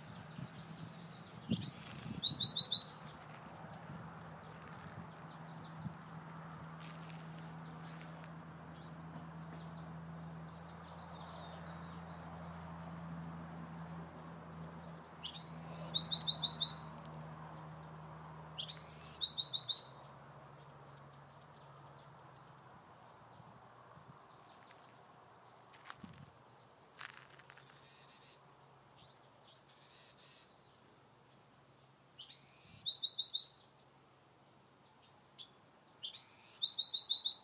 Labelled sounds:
Bewick's Wren (Thryomanes bewickii)
- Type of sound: song